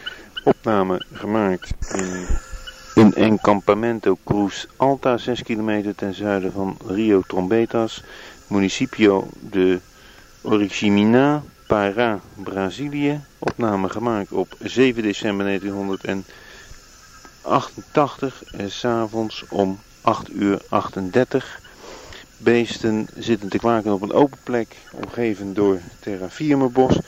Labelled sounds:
Boana cinerascens